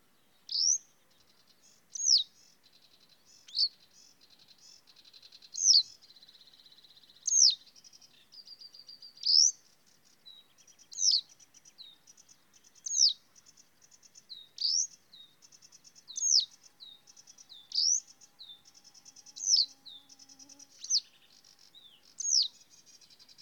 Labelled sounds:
Western Yellow Wagtail (Motacilla flava)
- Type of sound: song
- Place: Asköviken, Västerås, Sweden
- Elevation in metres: 10
- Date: 2015-06-13 03:04
- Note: Song from a bird behind a clump of reed, rather close